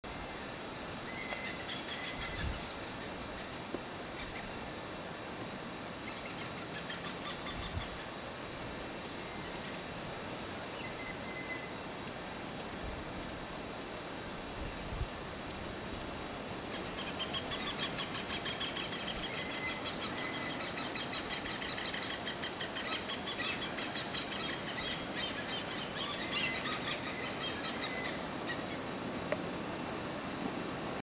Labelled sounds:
Oriental Pied Hornbill (Anthracoceros albirostris)
- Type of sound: call
- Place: Bubulan, Kabupaten Bojonegoro, Jawa Timur, Indonesia
- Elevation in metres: 120
- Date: 2007-10-10 17:00